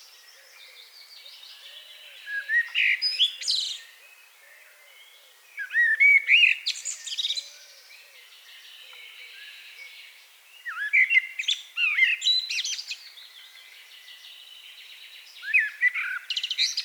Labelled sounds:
Common Blackbird (Turdus merula)
- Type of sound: song